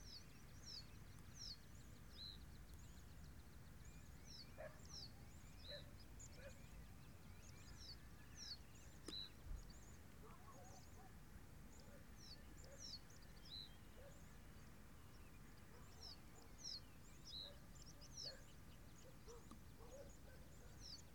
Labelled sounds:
Common Reed Bunting (Emberiza schoeniclus)
- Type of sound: song
- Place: Ballycotton, Cork, County Cork, Ireland
- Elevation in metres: 0
- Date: 2020-06-18 10:00